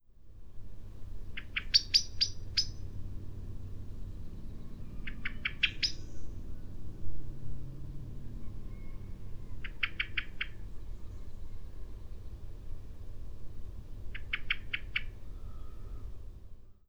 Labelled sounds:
Common Blackbird (Turdus merula)
- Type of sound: alarm call, call
- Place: Feuguerolles-Bully (Feuguerolles bourg), Calvados, Normandie, France
- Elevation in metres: 60
- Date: 2023-07-22 05:44